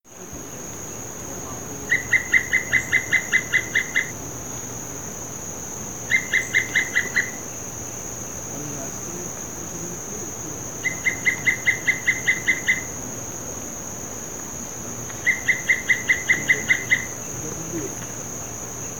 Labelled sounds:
Northern White-fringed Antwren (Formicivora intermedia)
- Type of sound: song
- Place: El Valle de Toledo, Antioquia, Colombia
- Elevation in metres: 800
- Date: 2020-11-18 11:00